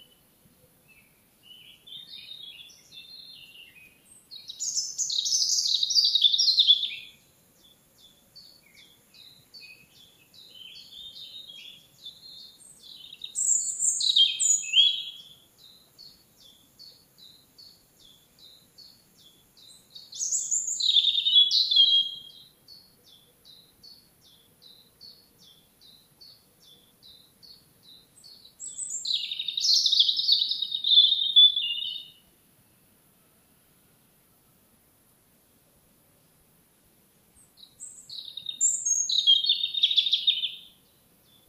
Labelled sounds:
European Robin (Erithacus rubecula)
- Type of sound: song